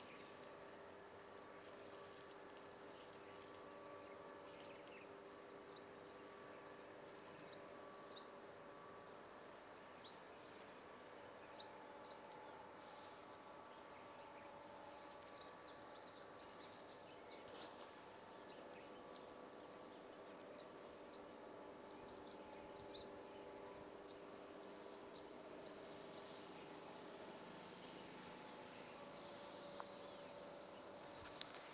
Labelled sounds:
Purple Sunbird (Cinnyris asiaticus)